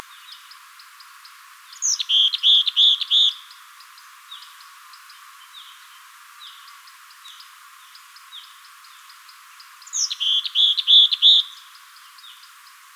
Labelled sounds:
Mexican Chickadee (Poecile sclateri)
- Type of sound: call
- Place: Barranca Rancho Liebre, Sinaloa, Mexico
- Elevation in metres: 3000
- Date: 2005-03-22 14:00